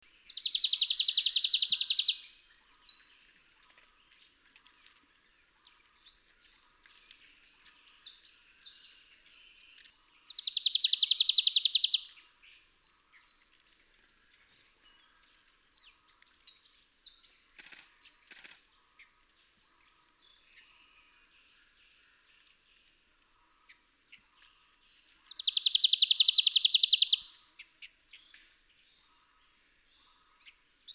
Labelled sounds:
Hume's Treecreeper (Certhia manipurensis)
- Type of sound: song
- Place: Chom Thong, Chiang Mai, Thailand
- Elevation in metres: 1600
- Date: 2012-02-21 07:30